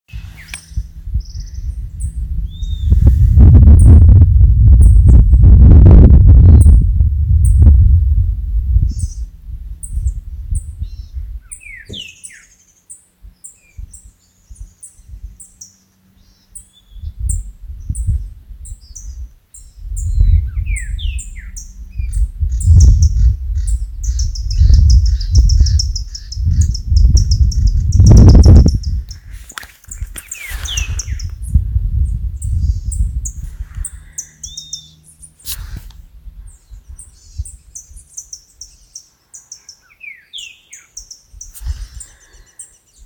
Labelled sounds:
Streaked Saltator (Saltator striatipectus)
- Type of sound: song
- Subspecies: flavidicollis
- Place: Zapotillo (near relleno sanitario), Loja, Ecuador
- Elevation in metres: 300
- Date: 2021-11-17 07:30